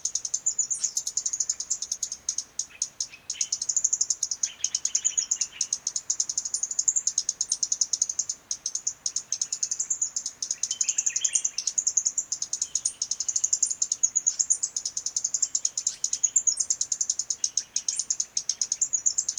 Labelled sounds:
Fire-breasted Flowerpecker (Dicaeum ignipectus)
- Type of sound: call